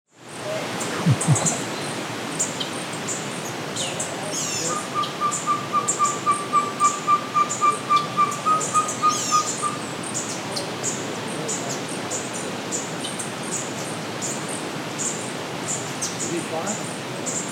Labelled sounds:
Ferruginous Pygmy Owl (Glaucidium brasilianum)
- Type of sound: song
- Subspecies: phaloenoides
- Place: Blanchisseuse Road at crest of North Range, Trinidad & Tobago
- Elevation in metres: 600
- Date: 2019-02-19 10:00
- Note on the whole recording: Response to playback from a brown individual with white tail bands perched about 15m up in lower canopy of a large tree beside clearing amid secondary forest along the Blanchisseuse Rd. Being mobbed by various tanagers, euphonias, etc